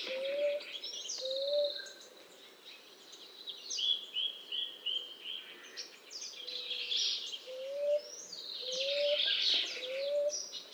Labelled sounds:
Common Ground Dove (Columbina passerina)
- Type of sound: song